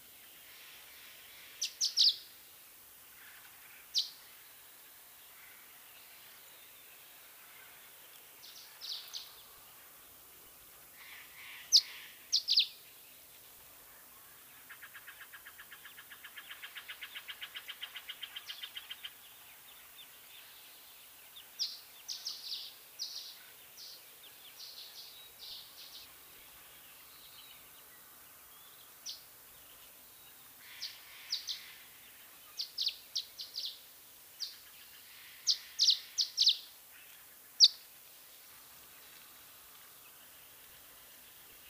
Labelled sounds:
Violet-green Swallow (Tachycineta thalassina)
- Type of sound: flight call